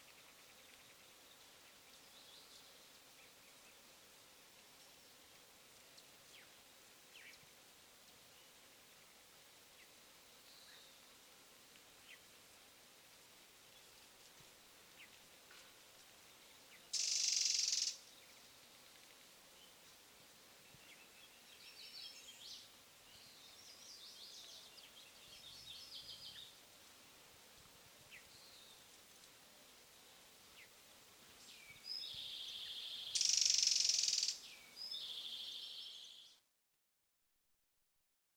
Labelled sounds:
Common Yellowthroat (Geothlypis trichas)
- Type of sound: call
- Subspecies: chryseola
- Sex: male
- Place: Empire Gulch, Pima County, Arizona, United States
- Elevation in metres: 1300
- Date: 2011-06-03 07:19
- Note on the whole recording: Given by male